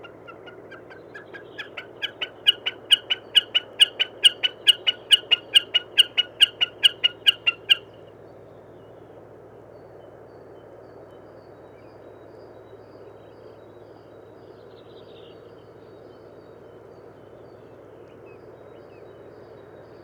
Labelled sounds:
Common Snipe (Gallinago gallinago)